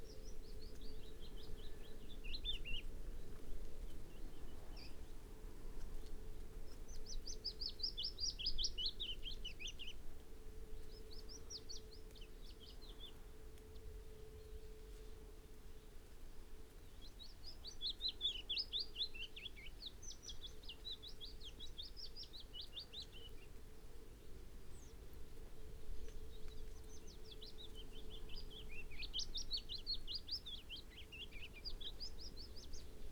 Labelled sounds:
Willow Warbler (Phylloscopus trochilus)
- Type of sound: call, song
- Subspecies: trochilus
- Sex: male
- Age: adult
- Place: Ryedale District (near West Lutton), North Yorkshire, England, United Kingdom
- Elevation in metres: 100
- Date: 2021-07-17 06:32